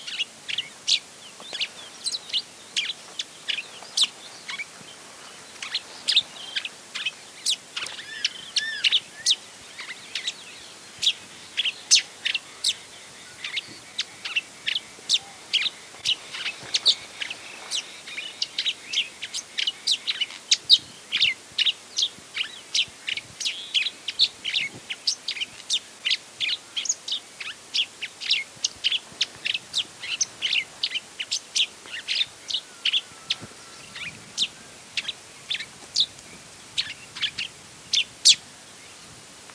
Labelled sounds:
Yellow-throated Sparrow (Gymnoris xanthocollis)
- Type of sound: song